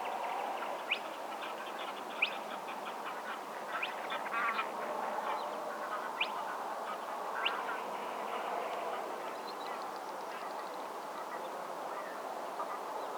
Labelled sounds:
Spotted Crake (Porzana porzana)
- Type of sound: song